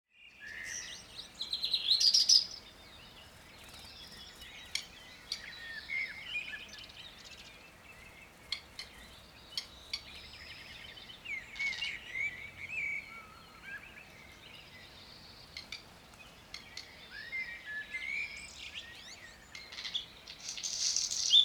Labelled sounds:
Black Redstart (Phoenicurus ochruros)
- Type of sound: call, song
- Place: Cordes-sur-Ciel, Tarn, Occitanie, France
- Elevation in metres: 280
- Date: 2022-05-21 05:30
- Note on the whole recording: High-pass filtered. r4r + clippy em272